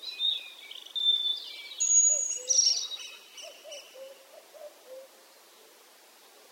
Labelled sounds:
Common Cuckoo (Cuculus canorus)
- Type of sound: nocturnal flight call
- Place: Bremerhaven, Bremen, Germany
- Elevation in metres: 10
- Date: 2021-05-02 04:00